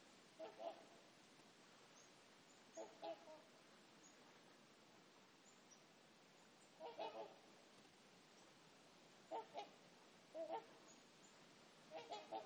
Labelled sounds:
Trumpeter Swan (Cygnus buccinator)
- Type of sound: call